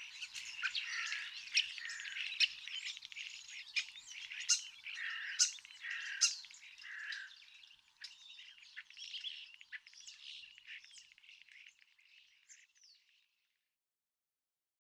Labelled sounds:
Common Starling (Sturnus vulgaris)